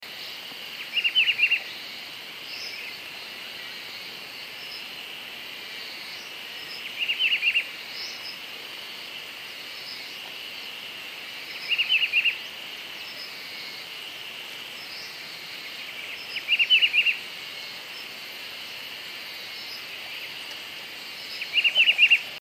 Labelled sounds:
Rufous-browed Peppershrike (Cyclarhis gujanensis)
- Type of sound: song
- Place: Brazil Minas Gerais, Brazil
- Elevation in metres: 800
- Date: 2013-03-02 09:00